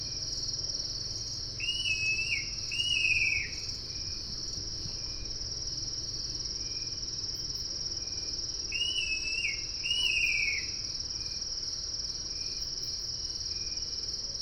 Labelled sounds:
Montane Nightjar (Caprimulgus poliocephalus)
- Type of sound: song
- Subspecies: poliocephalus
- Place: Naro Moru River Lodge, Kieni East, Nyeri County, Kenya
- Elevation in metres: 1900
- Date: 2022-11-18 20:00